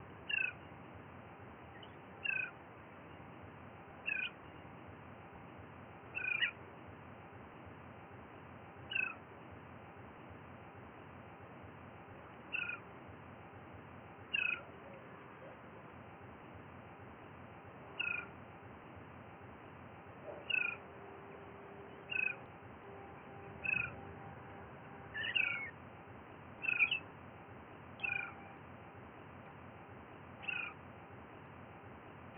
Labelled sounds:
Iberian Grey Shrike (Lanius meridionalis)
- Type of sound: call
- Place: Luz de Tavira, Tavira, Faro, Portugal
- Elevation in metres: 0
- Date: 2020-01-23 11:08
- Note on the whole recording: Recorder: Zoom H1n. Windscreen: Zoom WSU-1 Editing: Audacity (High-pass filter 500Hz/6dB, Low-pass filter 3250Hz/48dB, sound normalized to -3dB). Original recording XC522359